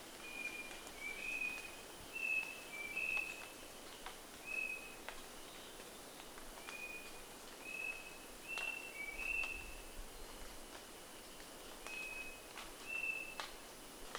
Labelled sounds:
Brush Cuckoo (Cacomantis variolosus)
- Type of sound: song